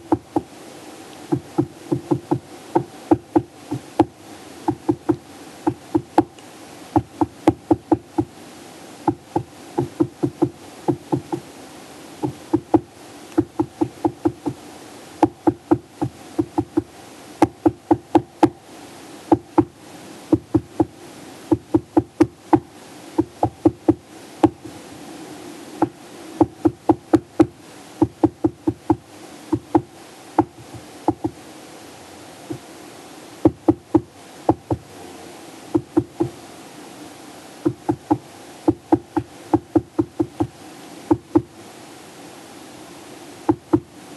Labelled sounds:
Black Woodpecker (Dryocopus martius)
- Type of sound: drumming